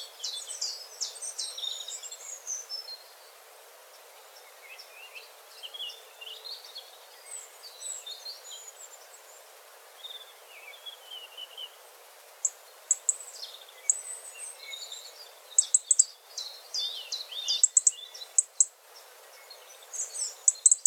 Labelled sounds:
European Robin (Erithacus rubecula)